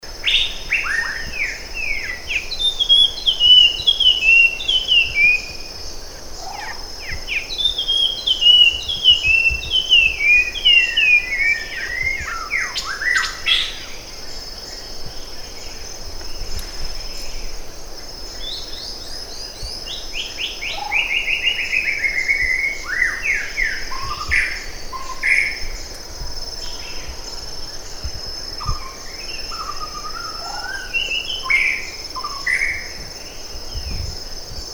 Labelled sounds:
Puff-throated Babbler (Pellorneum ruficeps)
- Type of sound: song
- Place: Pemagatsel, Pemagatshel, Bhutan
- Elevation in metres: 1200
- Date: 2020-05-27 08:00